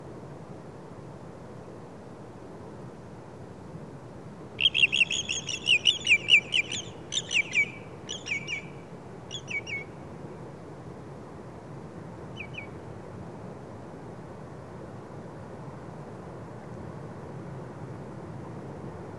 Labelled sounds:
Common Greenshank (Tringa nebularia)
- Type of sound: alarm call
- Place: Ballyvoge, Cork, County Cork, Ireland
- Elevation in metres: 50
- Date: 2022-01-29 23:44